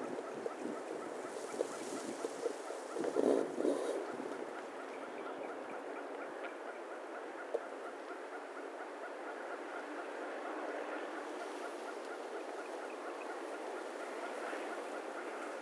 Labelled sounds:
Utcubamba Tapaculo (Scytalopus intermedius)